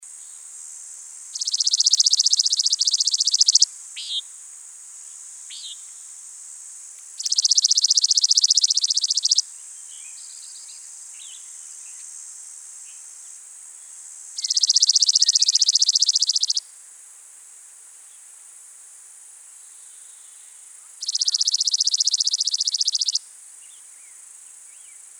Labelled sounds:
Dark-eyed Junco (Junco hyemalis)
- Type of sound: song
- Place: Carman Valley, Sierra County, California, United States
- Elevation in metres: 1500
- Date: 2000-06-14 09:40
- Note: high in conifers